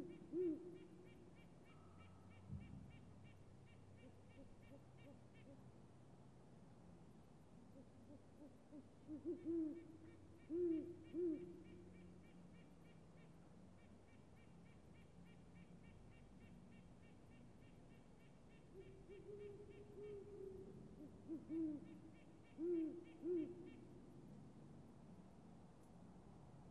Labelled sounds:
Great Horned Owl (Bubo virginianus)
- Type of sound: call